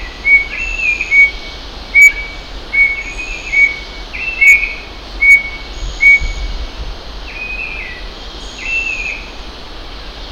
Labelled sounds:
Stripe-breasted Wren (Cantorchilus thoracicus)
- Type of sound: song